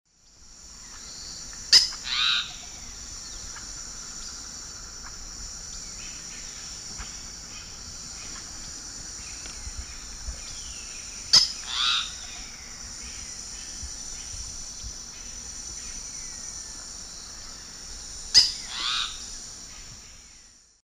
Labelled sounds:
Little Cuckoo (Coccycua minuta)
- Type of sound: call
- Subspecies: minuta
- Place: Sucumbíos: 'La Selva Jungle Lodge', n bank Río Napo, Ecuador
- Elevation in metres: 220